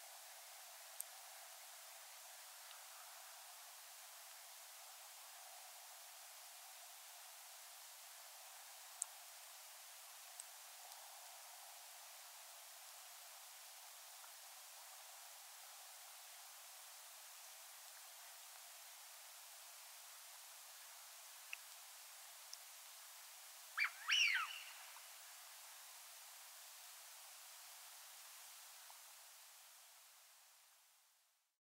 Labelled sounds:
Eurasian Wigeon (Mareca penelope)
- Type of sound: call